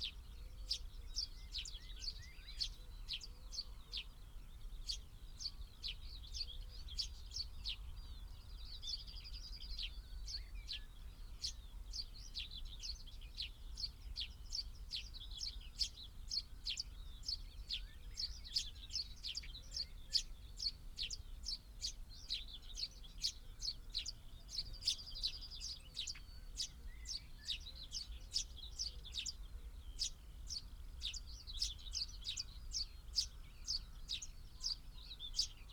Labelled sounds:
Common Whitethroat (Curruca communis)
- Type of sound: song